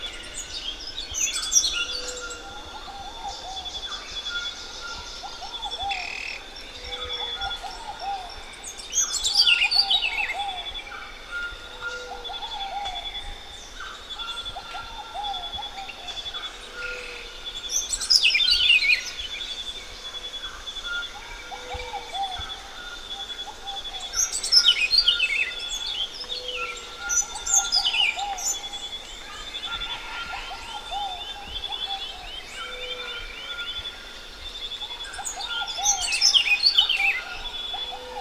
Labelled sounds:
Buff-throated Saltator (Saltator maximus)
- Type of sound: song
- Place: Caracaraí, Roraima, Brazil
- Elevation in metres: 100
- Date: 2016-01-21 08:00